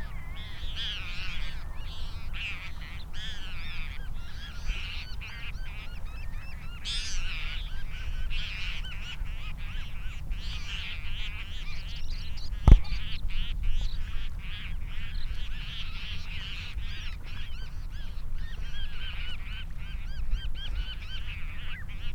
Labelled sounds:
Bonaparte's Gull (Chroicocephalus philadelphia)
- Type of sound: call